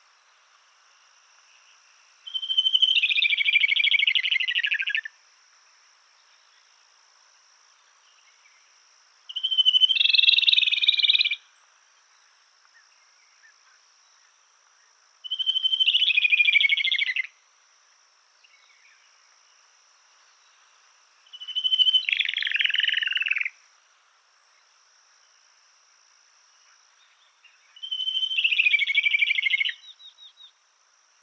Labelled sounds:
Rufous-tailed Robin (Larvivora sibilans)
- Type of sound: subsong